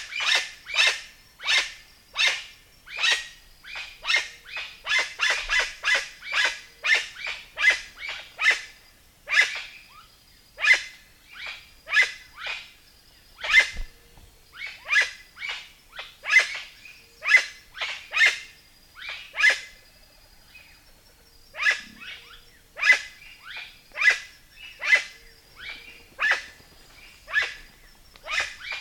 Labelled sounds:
Colombian Chachalaca (Ortalis columbiana)
- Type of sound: call